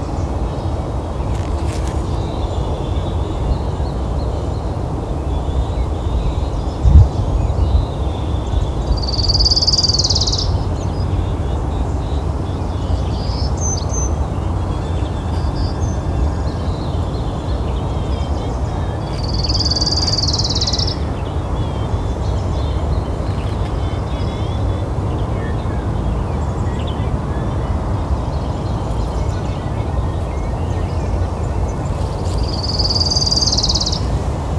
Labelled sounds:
Orange-crowned Warbler (Leiothlypis celata)
- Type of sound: song